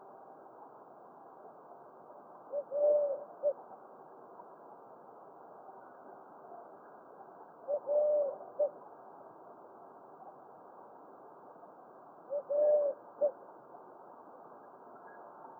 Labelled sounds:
Eurasian Collared Dove (Streptopelia decaocto)
- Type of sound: song